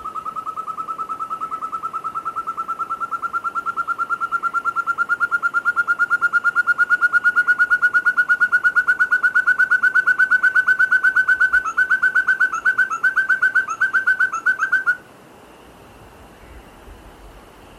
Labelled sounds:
Barred Antthrush (Chamaeza mollissima)
- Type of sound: song